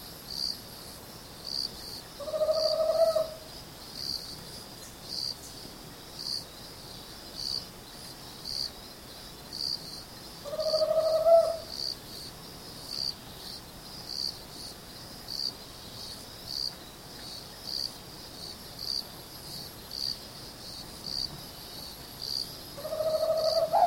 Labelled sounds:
Tropical Screech Owl (Megascops choliba)
- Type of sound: song